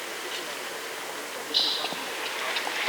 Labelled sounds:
Eurasian Crag Martin (Ptyonoprogne rupestris)
- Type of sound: begging call, call, flight call
- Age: juvenile
- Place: Port-Vendres, Pyrénées-Orientales, Occitanie, France
- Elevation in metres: 40
- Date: 2018-05-20 06:00